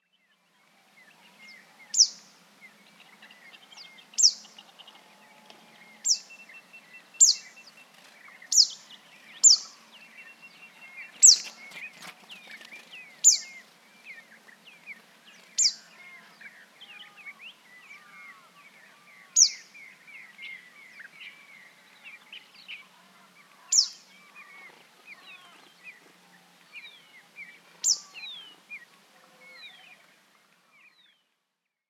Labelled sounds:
Mistletoebird (Dicaeum hirundinaceum)
- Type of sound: call
- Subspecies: hirundinaceum
- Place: Tibooburra, New South Wales, Australia
- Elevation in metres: 190
- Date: 2016-09-06 08:00